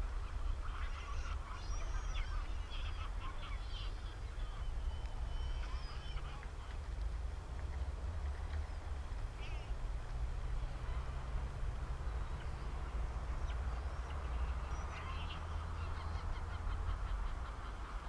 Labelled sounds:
Caspian Gull (Larus cachinnans)